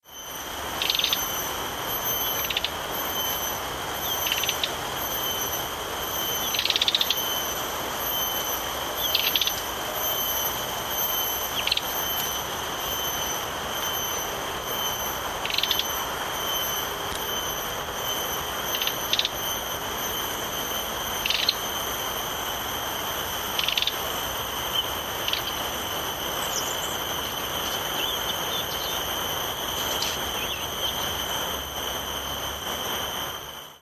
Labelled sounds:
Yellow-rumped Flycatcher (Ficedula zanthopygia)
- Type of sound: call
- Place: Bidadari Park, Singapore
- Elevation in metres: 30
- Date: 2012-02-29 16:00